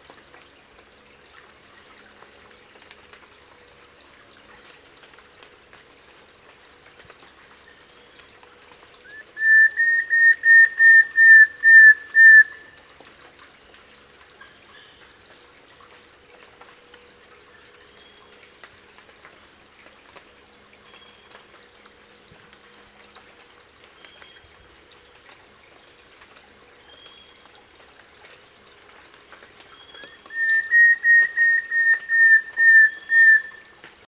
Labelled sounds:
Streak-chested Antpitta (Hylopezus perspicillatus)
- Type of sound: song